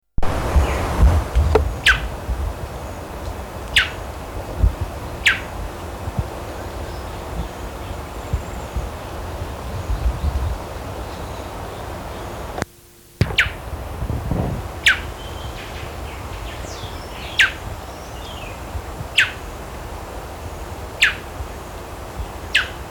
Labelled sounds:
Tongan Whistler (Pachycephala jacquinoti)
- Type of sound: call
- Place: Mount Talau National Park, Vava'u Island, Tonga
- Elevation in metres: 40
- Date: 2010-09-12